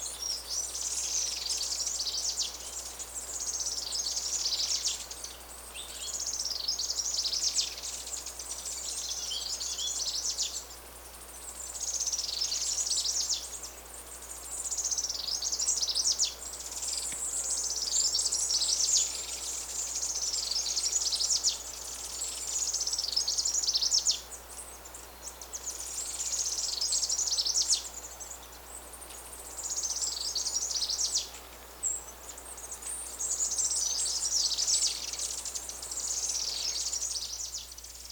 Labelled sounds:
Citrine Warbler (Myiothlypis luteoviridis)
- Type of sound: song